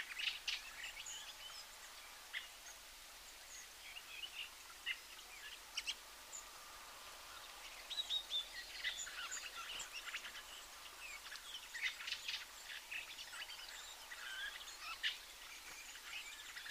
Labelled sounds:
Redwing (Turdus iliacus)